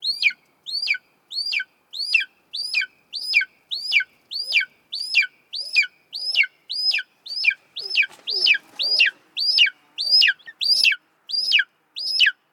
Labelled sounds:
Golden Eagle (Aquila chrysaetos)
- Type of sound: begging call, hatchling or nestling
- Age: nestling
- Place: Argyll and Bute, Scotland, United Kingdom
- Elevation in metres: 170
- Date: 1997-05-27 14:00
- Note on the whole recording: begging calls 2 young in response to adult flying over nest. mic in nest, under licence